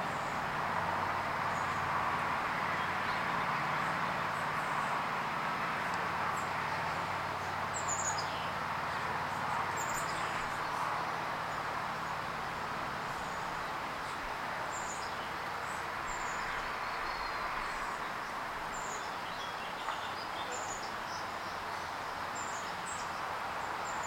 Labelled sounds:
Carolina Chickadee (Poecile carolinensis)